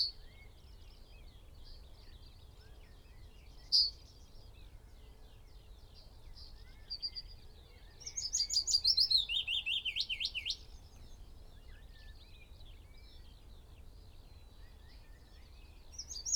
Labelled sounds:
Willow Warbler (Phylloscopus trochilus)
- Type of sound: song